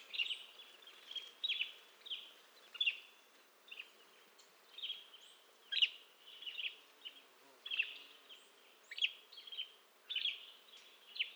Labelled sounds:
Grey Silky-flycatcher (Ptiliogonys cinereus)
- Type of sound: call